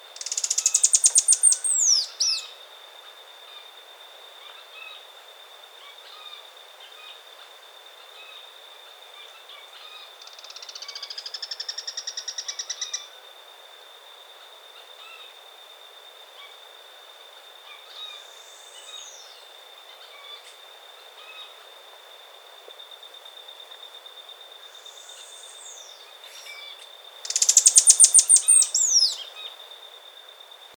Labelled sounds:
Pacific Tuftedcheek (Pseudocolaptes johnsoni)